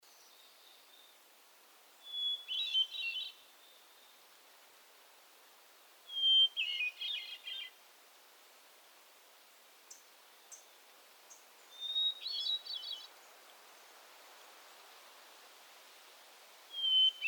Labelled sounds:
Hermit Thrush (Catharus guttatus)
- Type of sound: song
- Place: Observatorio area, Sierra San Pedro Martir, Baja California, Mexico
- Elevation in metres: 2600
- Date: 2001-06-15
- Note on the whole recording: individual No 3, 2nd cut as split